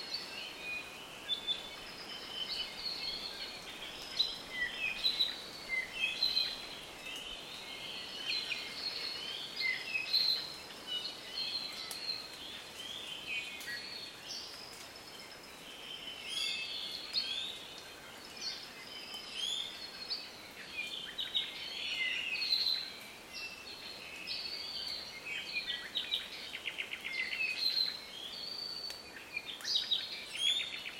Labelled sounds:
Hawaii Creeper (Loxops mana)